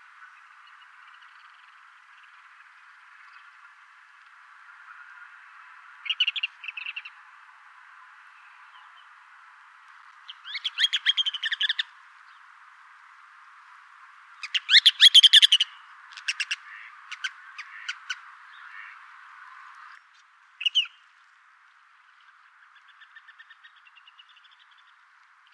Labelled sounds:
Ruddy Turnstone (Arenaria interpres)
- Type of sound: alarm call